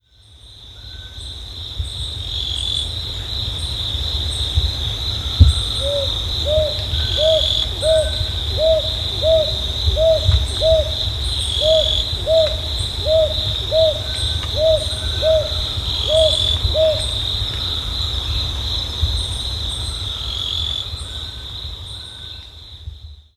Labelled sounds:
Northern Boobook (Ninox japonica)
- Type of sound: song
- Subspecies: totogo
- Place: Zhuqi Township, Chiayi County, Taiwan Province, Taiwan
- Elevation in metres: 1200
- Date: 2017-09-26 20:00